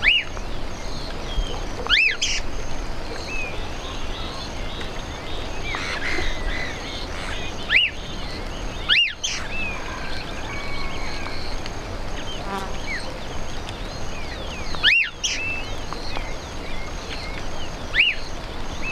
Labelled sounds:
Lesser Elaenia (Elaenia chiriquensis)